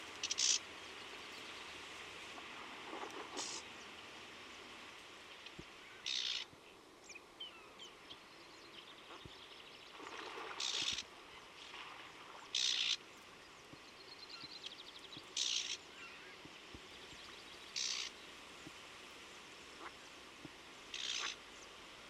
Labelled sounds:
Eurasian Reed Warbler (Acrocephalus scirpaceus)
- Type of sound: call
- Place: Saint-Broladre, Ille-et-Vilaine, Bretagne, France
- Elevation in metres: 10
- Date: 2022-05-30 12:00